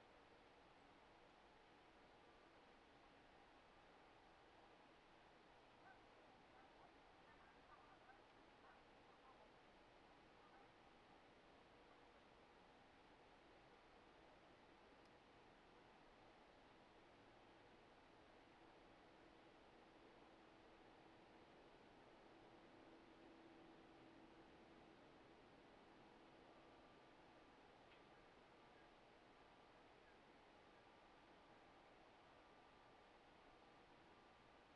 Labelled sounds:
Barnacle Goose (Branta leucopsis)
- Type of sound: nocturnal flight call